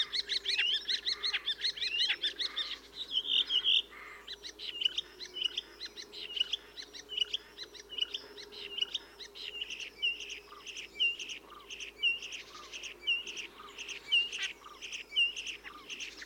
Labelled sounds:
Common Starling (Sturnus vulgaris)
- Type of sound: song